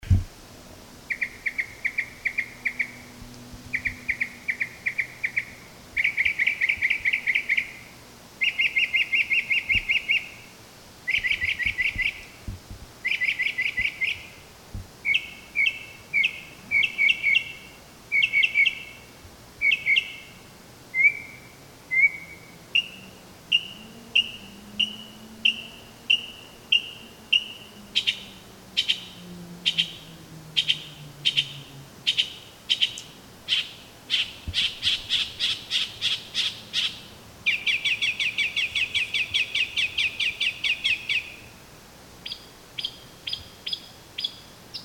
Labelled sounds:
Northern Mockingbird (Mimus polyglottos)
- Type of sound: song
- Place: East Moriches, New York, USA, United States
- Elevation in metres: 20
- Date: 2018-07-01 00:30
- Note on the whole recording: This unidentifyed fellow starts his call mid june, around midnight and continues for hours, each night. The variety of different tones and songs seems endless. Each of the different variations continues for 8-10 seconds before moving on to the next. Is this bird imitating other birds they've heard? Or sounds like a car alarm? What's the function of this type of call? The bird was unseen, it's a costal environment, 100 meters from an ocean bay. seems like this was a lone bird. no other calls or action